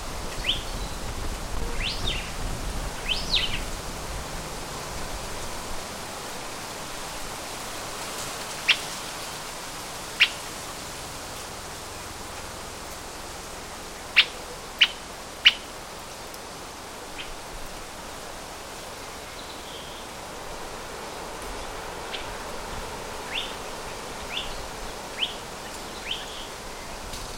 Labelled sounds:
Hawaii Elepaio (Chasiempis sandwichensis)